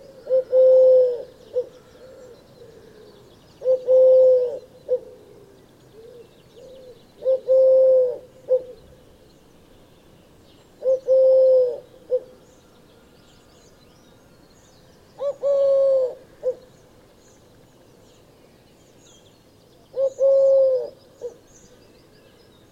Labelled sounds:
Eurasian Collared Dove (Streptopelia decaocto)
- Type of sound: song